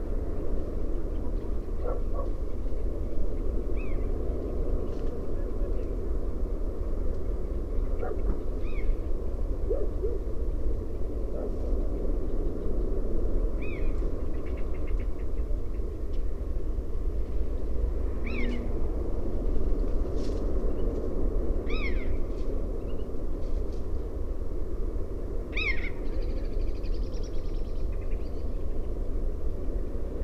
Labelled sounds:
Common Buzzard (Buteo buteo)
- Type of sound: call
- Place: Tacumshin Lake (East End), County Wexford, Ireland
- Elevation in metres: 0
- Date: 2022-12-02 16:00
- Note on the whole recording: Dusk